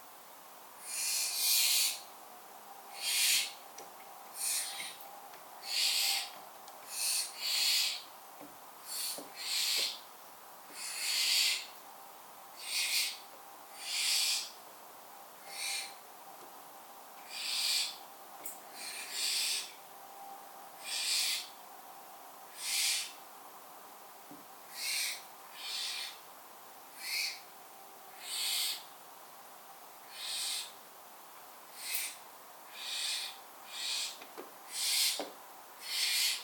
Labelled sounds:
Western Barn Owl (Tyto alba)